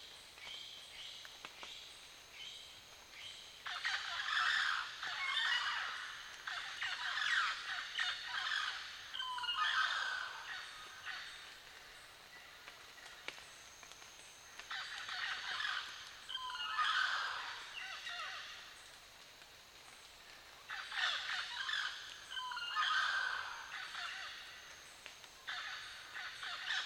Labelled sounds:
Southern Mealy Amazon (Amazona farinosa)